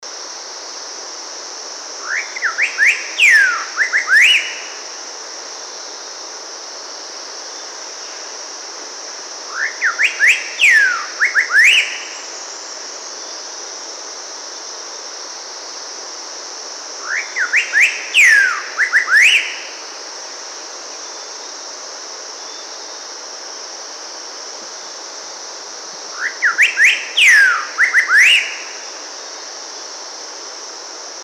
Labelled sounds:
Striated Laughingthrush (Grammatoptila striata)
- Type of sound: song
- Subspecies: sikkimensis
- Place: Yongkala side-valley, Bhutan
- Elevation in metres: 1500
- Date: 2019-11-13 06:55